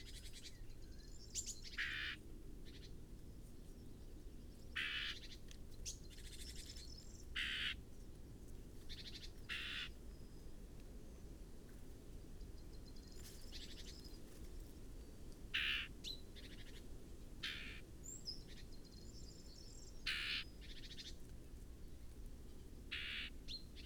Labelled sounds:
Common Whitethroat (Curruca communis)
- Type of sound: call
- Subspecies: communis
- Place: Ryedale District (near West Lutton), North Yorkshire, England, United Kingdom
- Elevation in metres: 150
- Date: 2018-06-29 07:38
- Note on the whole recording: Whitethroat call ... not filtered ... parabolic ... background noise ... bang at the beginning